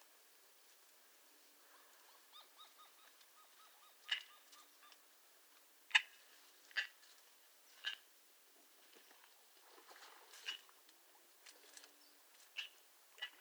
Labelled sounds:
Great-tailed Grackle (Quiscalus mexicanus)